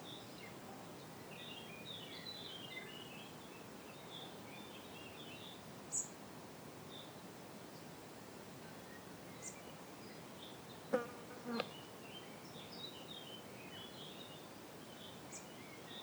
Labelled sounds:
Spotted Flycatcher (Muscicapa striata)